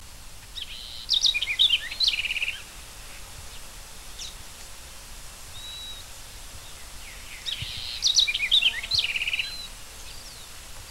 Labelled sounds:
House Wren (Troglodytes aedon)
- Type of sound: song
- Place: Serra da Canastra, Minas Gerais, Brazil
- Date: 2004-08-01 07:15
- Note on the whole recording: ID certainty 100%. (Archiv. tape 328 side B track 41 seq. B)